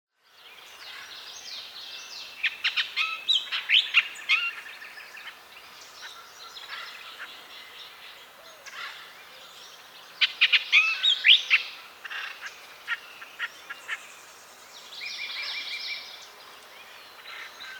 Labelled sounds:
Bullock's Oriole (Icterus bullockii)
- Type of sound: call, song
- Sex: male
- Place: El Monte Rd, Lakeside, San Diego Co, California, United States
- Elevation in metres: 170
- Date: 2011-06-11 06:46